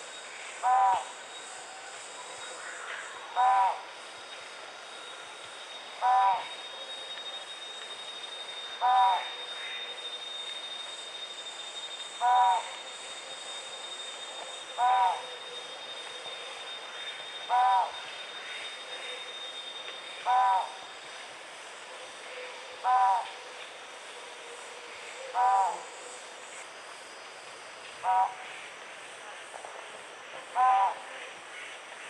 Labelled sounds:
Broad-billed Motmot (Electron platyrhynchum)